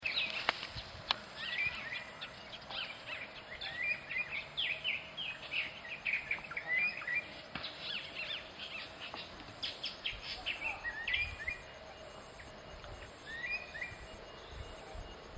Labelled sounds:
Changeable Hawk-Eagle (Nisaetus cirrhatus)
- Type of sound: call
- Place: Bondla Wildlife Sanctuary, North Goa, Goa, India
- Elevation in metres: 320
- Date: 2016-11-08 15:30